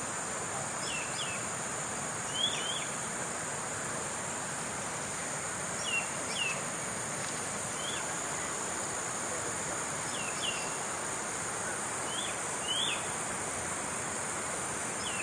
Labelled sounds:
Black-billed Thrush (Turdus ignobilis)
- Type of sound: call